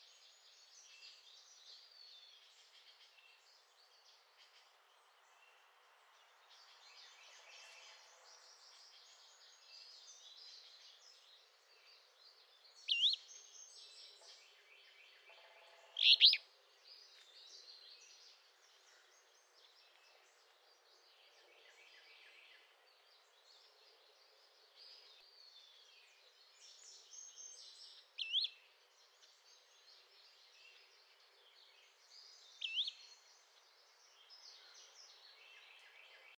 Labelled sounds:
Alder Flycatcher (Empidonax alnorum)